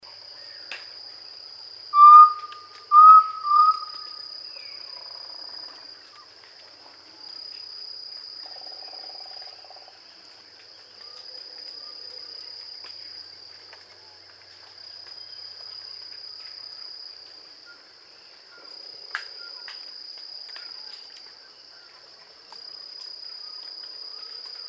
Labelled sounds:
Undulated Tinamou (Crypturellus undulatus)
- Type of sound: song
- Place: Aquidauana, MS. Fazenda Aguapé, Brazil
- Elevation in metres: 130
- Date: 2004-07-15 06:14
- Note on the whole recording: Poçao - extensive marshland, with some open water, surrounded by low woodland - after whistled imitation